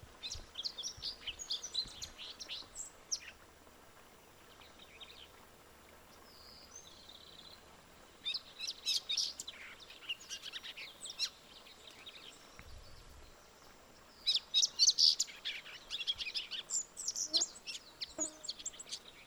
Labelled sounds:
Song Sparrow (Melospiza melodia)
- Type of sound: subsong